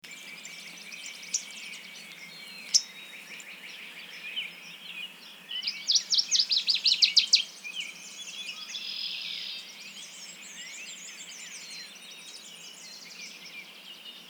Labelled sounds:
Northern Waterthrush (Parkesia noveboracensis)
- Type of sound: call, song
- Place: Elsen's Hill, DuPage County, Illinois, United States
- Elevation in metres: 240
- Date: 2018-05-07 06:06